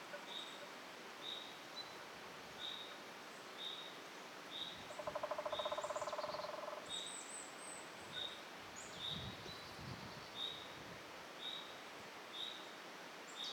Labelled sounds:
White-backed Woodpecker (Dendrocopos leucotos)
- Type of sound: drumming